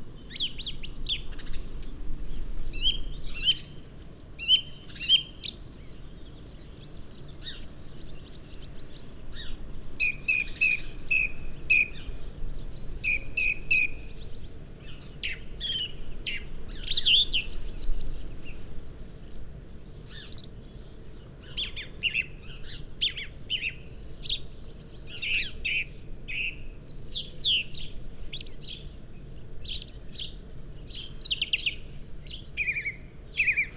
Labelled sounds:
Song Thrush (Turdus philomelos)
- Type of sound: song